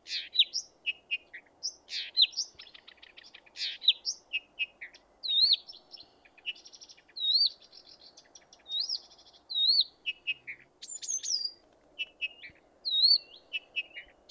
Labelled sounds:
Blyth's Reed Warbler (Acrocephalus dumetorum)
- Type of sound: song